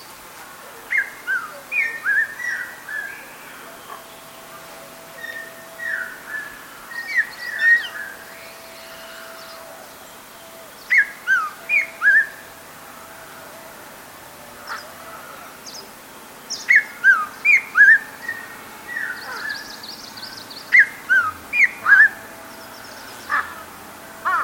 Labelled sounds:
Giant Laughingthrush (Ianthocincla maxima)